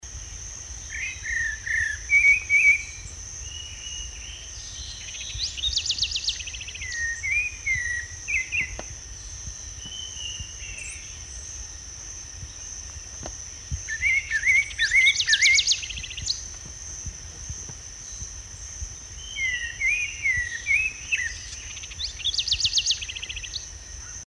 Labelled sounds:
Pale-breasted Thrush (Turdus leucomelas)
- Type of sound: song
- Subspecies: albiventer
- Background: Troglodytes aedon (song)
- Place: Magdalena: San Lorenzo ridge, Sierra Nevada de Santa Marta, Colombia
- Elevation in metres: 1200
- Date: 2007-02-23 17:00
- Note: Clearing in humid forest with coffee. Krabbe (2008) cut 2. Tape reference: B 665-670